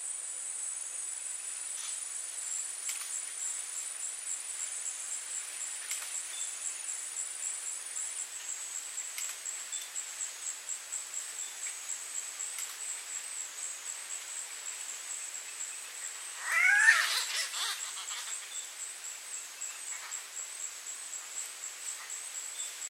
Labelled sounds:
Guianan Cock-of-the-rock (Rupicola rupicola)
- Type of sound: call